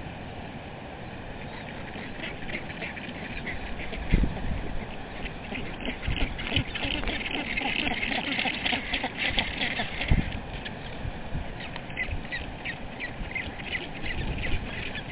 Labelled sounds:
Southern Rockhopper Penguin (Eudyptes chrysocome)